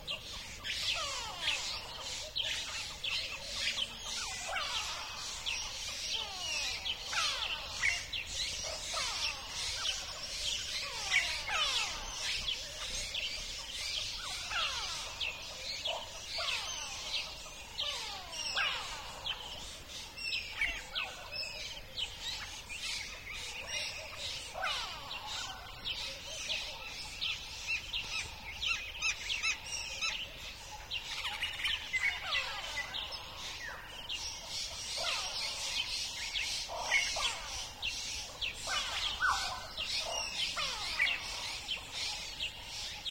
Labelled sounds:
Grey Go-away-bird (Crinifer concolor)
- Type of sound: call